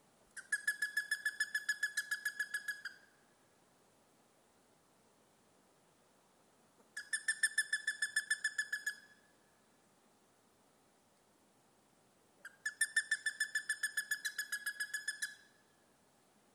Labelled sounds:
Plumbeous Ibis (Theristicus caerulescens)
- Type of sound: song
- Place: Departamento de Treinta y Tres, Uruguay
- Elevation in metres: 180
- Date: 2016-07-30 14:30
- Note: Theristicus caerulescens canta en el área de camping del área protegida "Quebrada de los Cuervos", departamento de Treinta y Tres, Uruguay